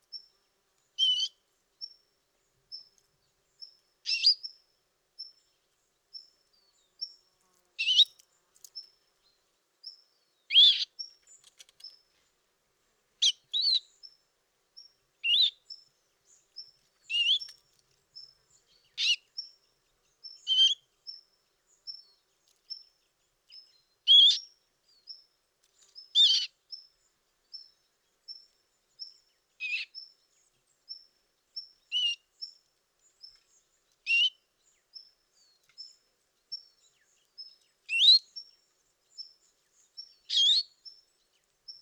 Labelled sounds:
Willow Warbler (Phylloscopus trochilus)
- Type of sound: call
- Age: juvenile
- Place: Stensjön, Bjuråker, Hälsingland, Sweden
- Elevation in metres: 340
- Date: 2021-07-26 08:40
- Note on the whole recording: Recorded: • juvenile contact call, e.g. dleeu and tschä, at 0:01.3 and 0:23.3 General observations: Taiga, old-growth northern coniferous forest (Stensjön Nature Reserve). Pine, spruce, birch, willow and rowan trees grow next to a mire, close to a lake. The juvenile warbler calls while foraging in some birch trees. A couple of other juvenile willow warbler forage nearby. Clear skies. Temperature: 22°C/71.6°F. Southerly wind, light breeze. Other distinguishable species: • Tree pipit, Anthus trivialis, alarm call, sütt, at 0:00.4 (throughout the recording) • Parrot Crossbill, Loxia pytyopsittacus, flight call, at 0:13.2 and 0:33.8 (vaguely) • Eurasian Siskin, Spinus spinus, call, ti-lu, at 0:21.8 (vaguely) Sound classification and rendering: NatureGuides, 2020, Birds of Western Palearctic, AppStore Recording equipment: Dodotronic Hi-sound Stereo AOL Parabolic Microphone, Sony PCM-A10 Recorder